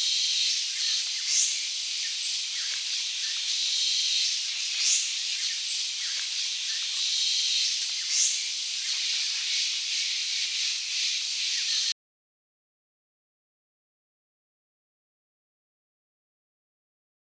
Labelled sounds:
Black-cheeked Gnateater (Conopophaga melanops)
- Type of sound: call